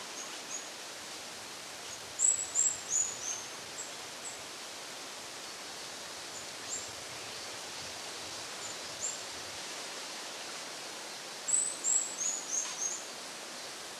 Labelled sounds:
Golden-spangled Piculet (Picumnus exilis)